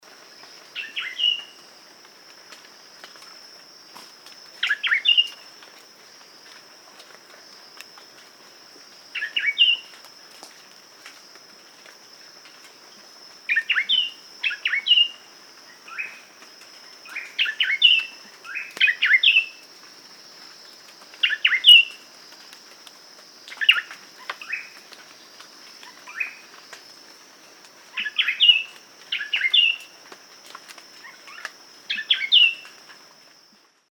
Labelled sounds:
Long-billed Wren (Cantorchilus longirostris)
- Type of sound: song
- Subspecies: longirostris
- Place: Ubatuba, SP. Folha Seca, Brazil
- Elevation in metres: 30
- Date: 2006-03-11 07:44